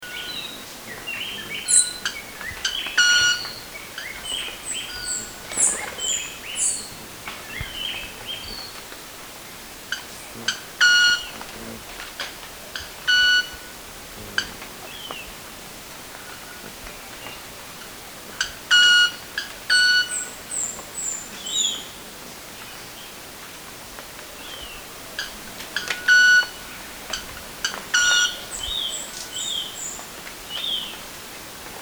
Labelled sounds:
Club-winged Manakin (Machaeropterus deliciosus)
- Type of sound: call
- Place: Reserva Natural La Planada, Ricaurte, Narino, Colombia
- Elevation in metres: 1400
- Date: 2017-07-30 06:00